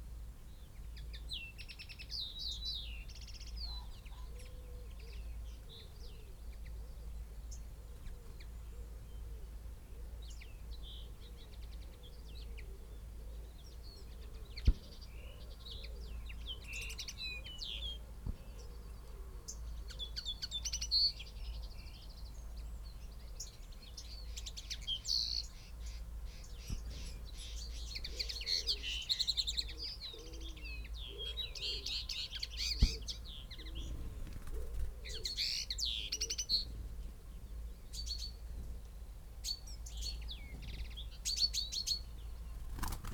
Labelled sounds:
Common Linnet (Linaria cannabina)
- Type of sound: song